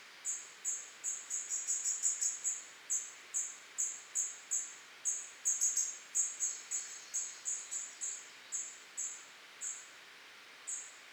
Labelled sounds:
Hawfinch (Coccothraustes coccothraustes)
- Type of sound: call